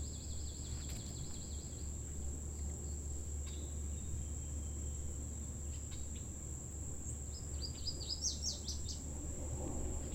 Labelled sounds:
American Yellow Warbler (Setophaga aestiva)
- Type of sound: song